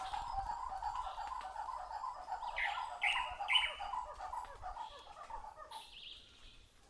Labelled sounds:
Spot-winged Wood Quail (Odontophorus capueira)
- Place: Tapiraí, São Paulo, Brazil
- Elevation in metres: 650
- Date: 2021-01-03 06:00